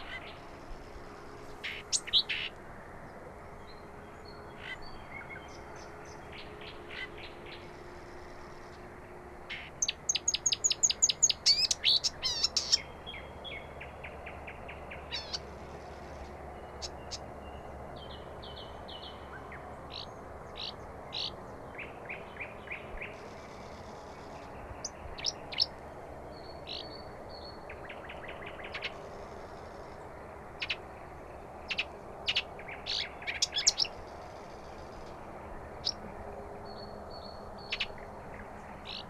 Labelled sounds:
Marsh Warbler (Acrocephalus palustris)
- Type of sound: song